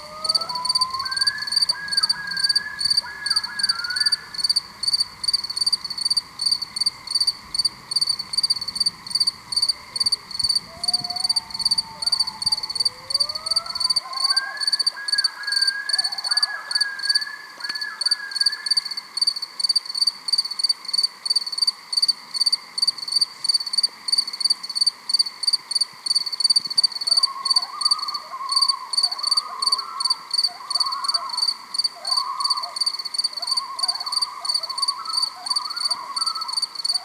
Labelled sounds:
Common Loon (Gavia immer)
- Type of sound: song